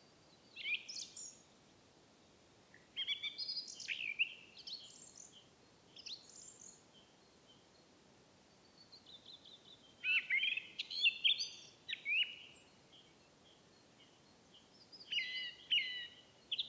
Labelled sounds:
Song Thrush (Turdus philomelos)
- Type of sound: song